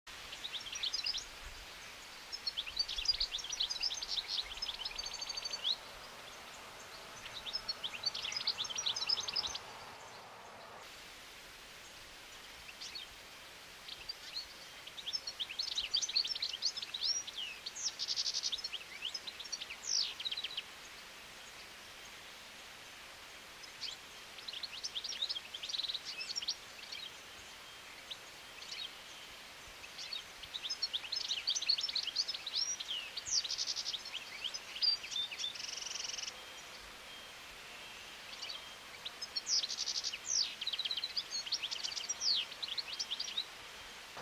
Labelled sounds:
European Goldfinch (Carduelis carduelis)
- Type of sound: song
- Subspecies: parva
- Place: área recreativa del real de la jara, sevilla, andalucía, Spain
- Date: 2015-06-17